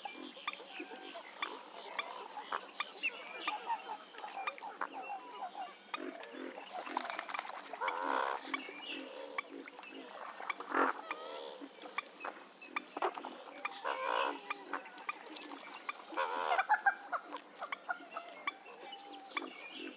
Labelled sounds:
Purple Gallinule (Porphyrio martinica)